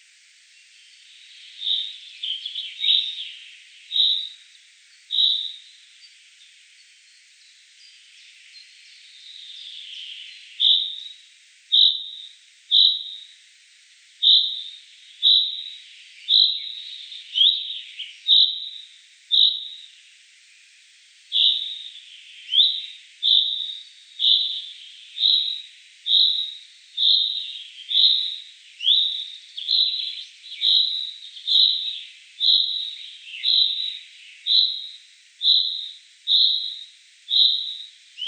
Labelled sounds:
Common Chaffinch (Fringilla coelebs)